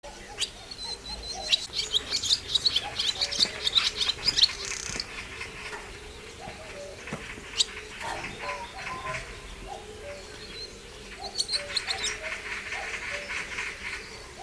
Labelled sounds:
Barn Swallow (Hirundo rustica)
- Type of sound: call, song
- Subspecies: gutturalis
- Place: Spasskiy rayon, Primorskiy kray, Russian Federation
- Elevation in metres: 80
- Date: 2015-05-23 06:30